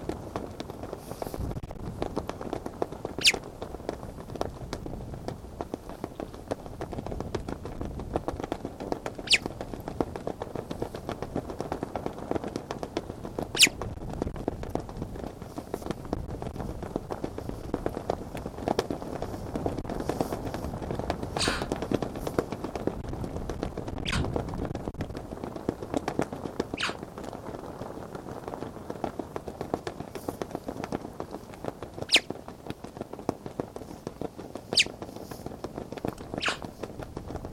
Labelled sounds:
Alpine Chough (Pyrrhocorax graculus)
- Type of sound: song